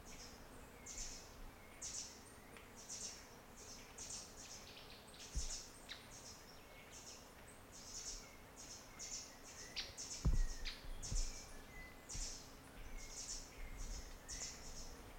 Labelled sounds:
Lesser Violetear (Colibri cyanotus)
- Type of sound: song